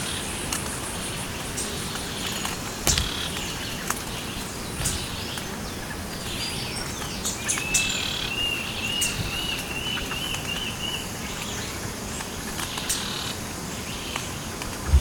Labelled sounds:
Rufous-capped Spinetail (Synallaxis ruficapilla)
- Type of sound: call
- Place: PP Urugua-i, Misiones, Argentina
- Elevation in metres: 320
- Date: 2018-11-30 09:00